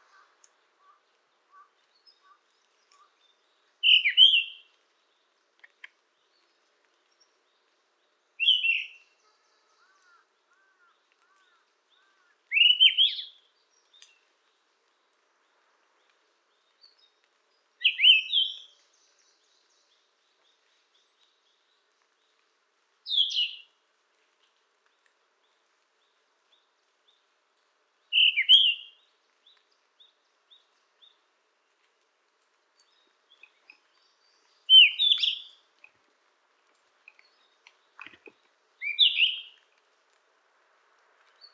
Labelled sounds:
Yellow-rumped Flycatcher (Ficedula zanthopygia)
- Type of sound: song